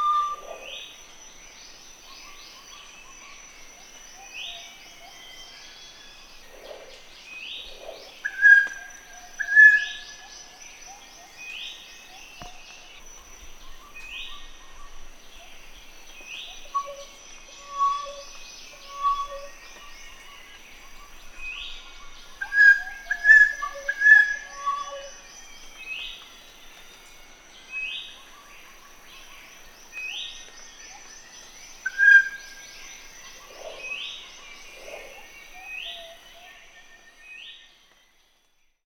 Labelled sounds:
Bornean Black Magpie (Platysmurus aterrimus)